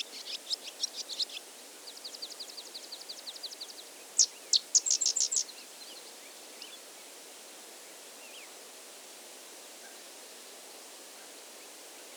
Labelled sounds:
Sedge Wren (Cistothorus stellaris)
- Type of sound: song